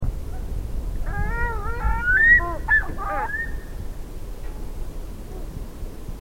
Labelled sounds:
Pacific Loon (Gavia pacifica)
- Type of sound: yodel
- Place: Deadhorse, AK, United States
- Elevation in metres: 0
- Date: 2008-06-13